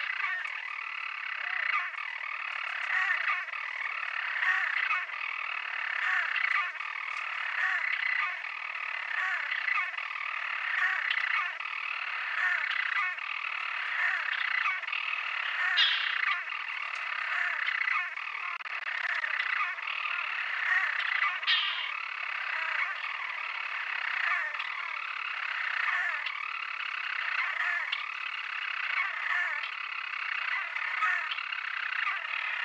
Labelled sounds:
European Storm Petrel (Hydrobates pelagicus)